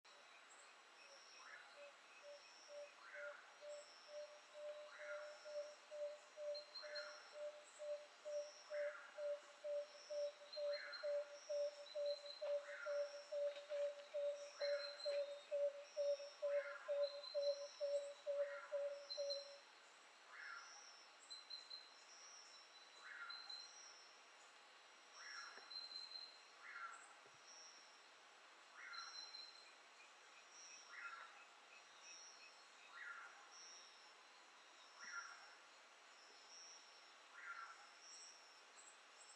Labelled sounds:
Tawny-bellied Screech Owl (Megascops watsonii)
- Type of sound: song
- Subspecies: usta
- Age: adult
- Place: Chalalán Lodge, Parque Nacional Madidi, La Paz, Bolivia
- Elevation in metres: 360
- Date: 2023-11-01 04:07
- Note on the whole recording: not seen; interval shortened at 2:36, probably the same bird (at the same spot at 0424 hours); shortened at 07:11 from 0441 hours